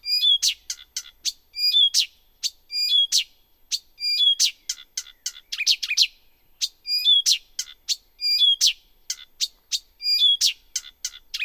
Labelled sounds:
Blyth's Reed Warbler (Acrocephalus dumetorum)
- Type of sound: song